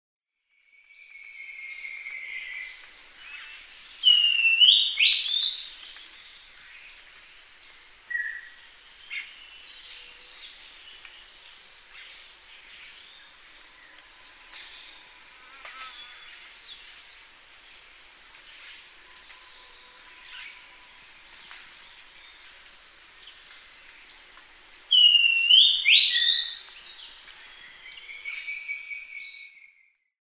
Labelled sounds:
Russet-winged Schiffornis (Schiffornis stenorhyncha)
- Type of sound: song
- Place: La Mision Limestone hills, Falcon, Venezuela
- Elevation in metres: 50
- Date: 1996-06-22 07:30
- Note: ID certainty 100%. (Archiv. tape 20 side A track 28 seq. A)